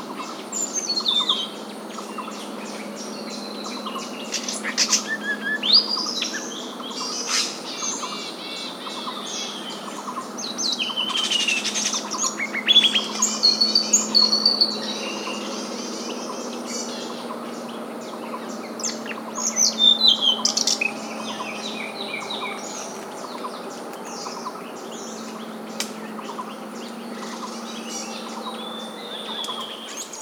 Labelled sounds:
Hainan Blue Flycatcher (Cyornis hainanus)
- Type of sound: song